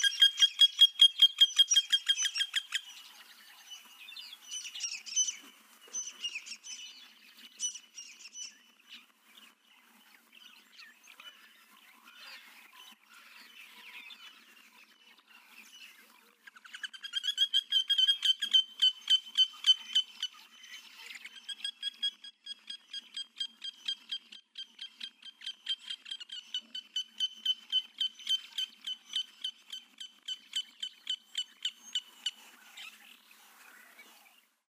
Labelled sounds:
Nubian Woodpecker (Campethera nubica)